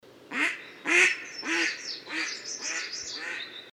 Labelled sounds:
Gadwall (Mareca strepera)
- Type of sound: series of calls
- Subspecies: strepera
- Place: near Akku, Kazakhstan
- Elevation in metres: 170
- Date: 2011-05-14 06:45